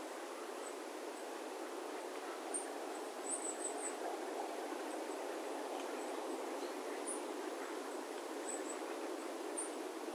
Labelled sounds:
Goldcrest (Regulus regulus)
- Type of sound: call